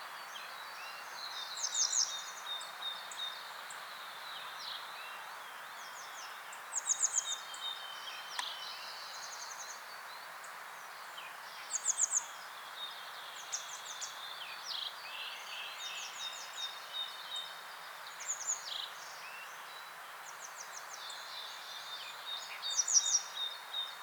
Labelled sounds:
Grey Wagtail (Motacilla cinerea)
- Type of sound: song